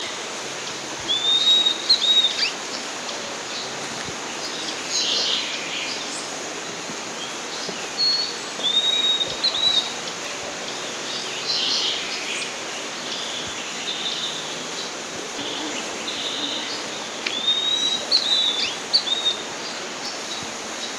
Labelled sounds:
Southern Beardless Tyrannulet (Camptostoma obsoletum)
- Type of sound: song
- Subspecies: napaeum
- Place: Gran Sabana southern side, Bolivar, Venezuela
- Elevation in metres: 800
- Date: 2002-07-30 09:30
- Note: ID certainty 90%. (Archiv. tape 156 side A track 31 seq. A)